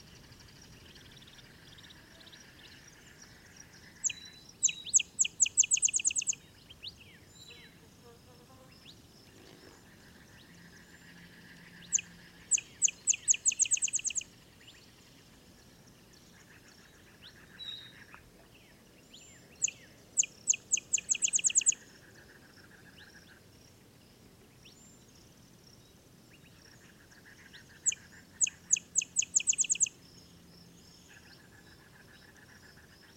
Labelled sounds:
Rufous-winged Sparrow (Peucaea carpalis)
- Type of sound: song